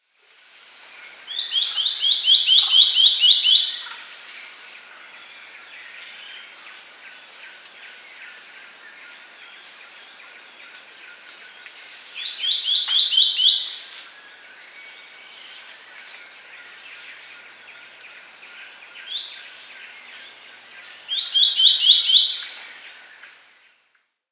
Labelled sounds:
Black-naped Monarch (Hypothymis azurea)
- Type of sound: song
- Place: Ko Tarutao, Tarutao National Marine Park, Thailand
- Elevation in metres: 20
- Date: 2016-04-17 09:00